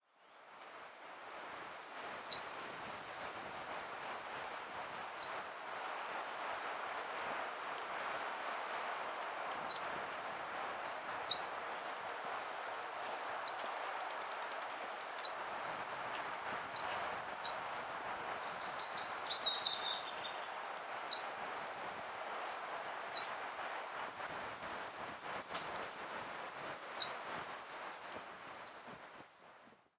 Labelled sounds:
European Pied Flycatcher (Ficedula hypoleuca)
- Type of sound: call
- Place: Grövelsjön, Sweden
- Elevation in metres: 800
- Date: 2015-06-03 11:00